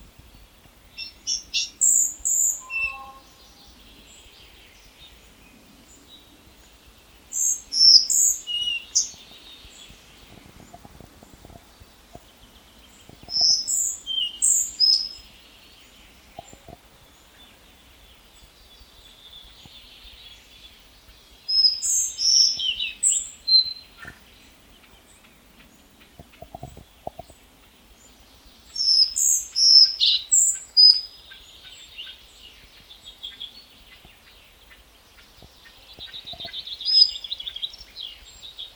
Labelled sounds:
Collared Flycatcher (Ficedula albicollis)
- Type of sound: song